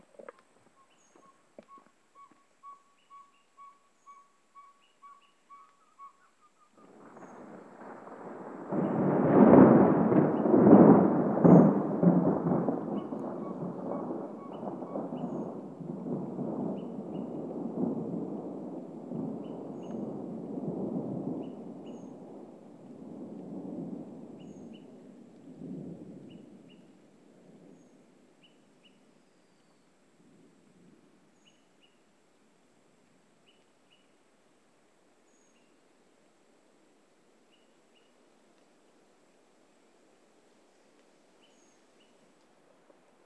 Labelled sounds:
Greater Pewee (Contopus pertinax)
- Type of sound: call
- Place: Carretera 16--KM 286, Yécora, Sonora, Mexico
- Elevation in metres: 1700
- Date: 2015-08-14 16:15
- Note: Amplified. Loud thunder crashed as I was recording a pair of owls (both can be heard before the thunder) but to my surprise when the thunder had quieted down some both the Pygmy Owl and the Greater Pewee were still calling so I thought would be good to upload. Very mixed pine-oak. Had been doing Mountain Pygmy Owl calls prior to this. XC283532 was clipped from this recording and this is the same bird as XC283530 and XC283529 recorded a few minutes before